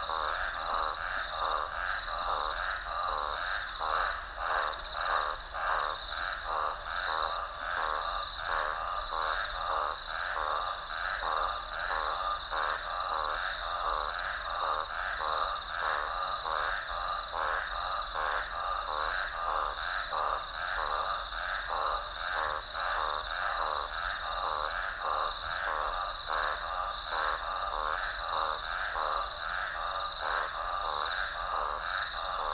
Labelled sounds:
Garman's Toad (Sclerophrys garmani)
- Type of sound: advertisement call